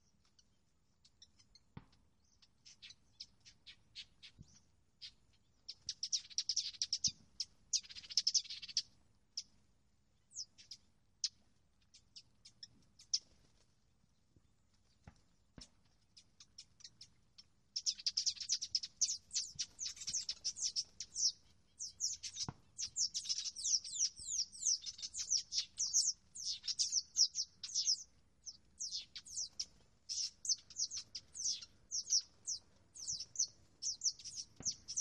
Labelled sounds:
Black-headed Weaver (Ploceus melanocephalus)